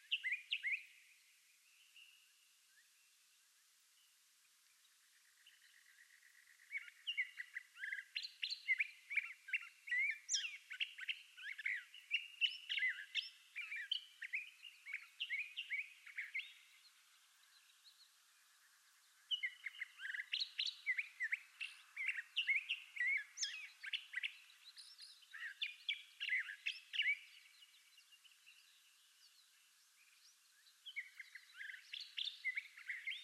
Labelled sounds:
Curve-billed Thrasher (Toxostoma curvirostre)
- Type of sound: song